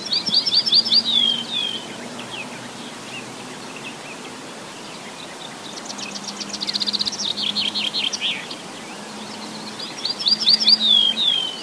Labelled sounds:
Ortolan Bunting (Emberiza hortulana)
- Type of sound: song